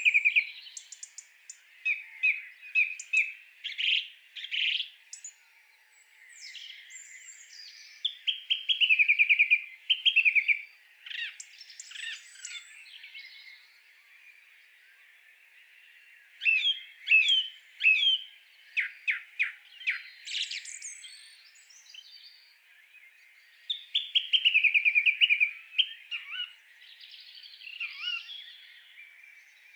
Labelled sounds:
Song Thrush (Turdus philomelos)
- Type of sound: song